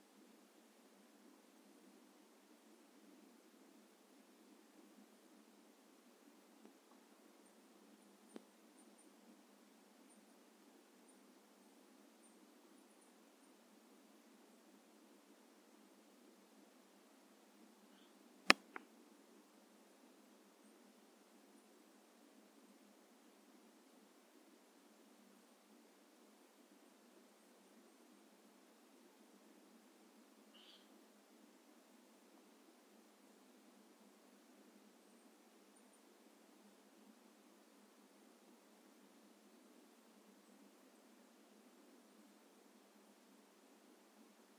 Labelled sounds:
Goldcrest (Regulus regulus)